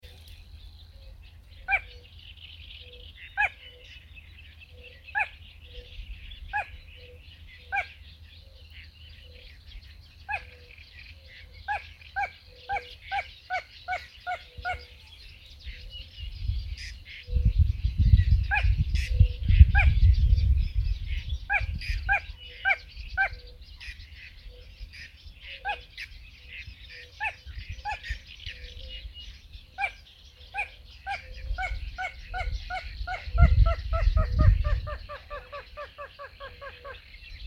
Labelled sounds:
Little Crake (Zapornia parva)
- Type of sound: song
- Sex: male
- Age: adult
- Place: Lađanska, Grad Našice, Osijek-Baranja County, Croatia
- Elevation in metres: 100
- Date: 2023-05-09 16:30
- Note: singing from reedbeds very close to me, cca 2 metres